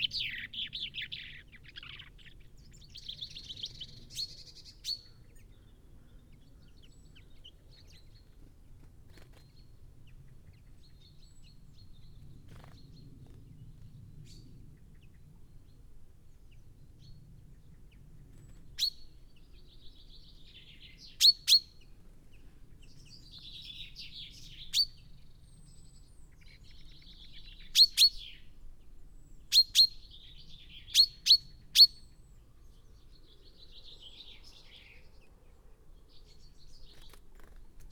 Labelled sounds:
Common Chaffinch (Fringilla coelebs)